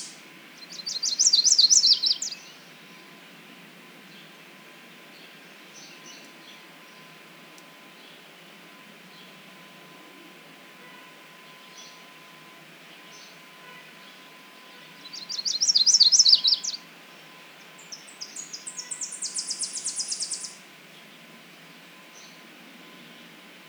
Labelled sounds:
Chestnut-sided Warbler (Setophaga pensylvanica)
- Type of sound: song